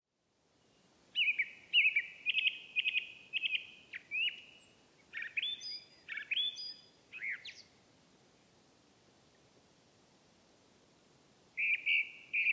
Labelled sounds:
Song Thrush (Turdus philomelos)
- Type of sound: song
- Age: adult
- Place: Nordvik, Bergen, Vestland, Norway
- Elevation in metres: 50
- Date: 2021-05-16 14:00